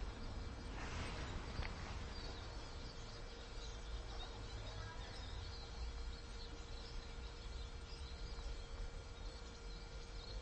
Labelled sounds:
Eurasian Siskin (Spinus spinus)